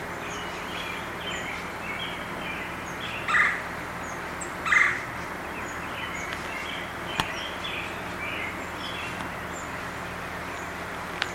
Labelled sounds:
Red-bellied Woodpecker (Melanerpes carolinus)
- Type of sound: call
- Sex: male
- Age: adult
- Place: Green Township (near Cincinnati), Hamilton County, Ohio, United States
- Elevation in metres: 260
- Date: 2022-05-04 15:57
- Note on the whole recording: Bird near nest